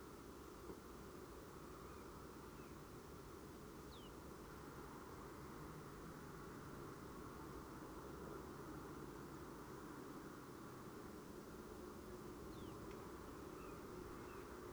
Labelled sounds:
Snow Bunting (Plectrophenax nivalis)
- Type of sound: nocturnal flight call
- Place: Arrondissement du Mans (near Le Mans), Sarthe, Pays de la Loire, France
- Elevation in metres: 100
- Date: 2023-10-15 06:42